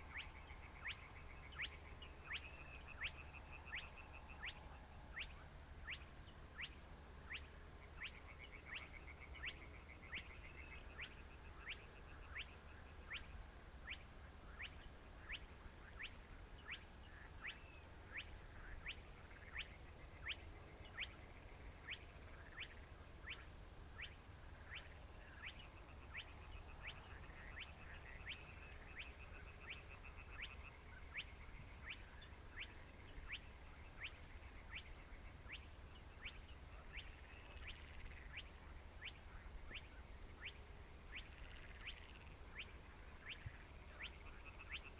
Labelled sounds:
Spotted Crake (Porzana porzana)
- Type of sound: song